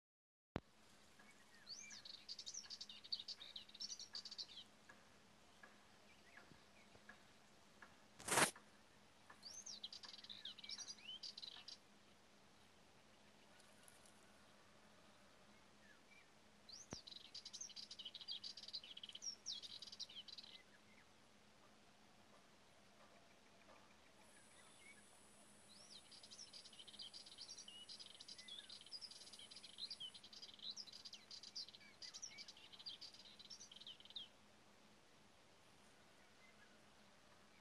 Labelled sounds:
Sardinian Warbler (Curruca melanocephala)
- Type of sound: song
- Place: Kandıra, Kocaeli, Turkey
- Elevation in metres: 100
- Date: 2016-04-23 08:18